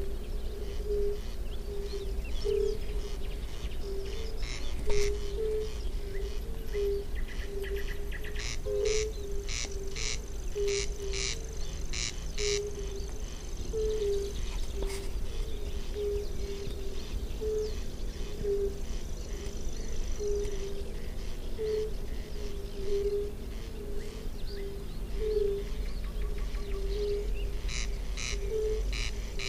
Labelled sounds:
Corn Crake (Crex crex)
- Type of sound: song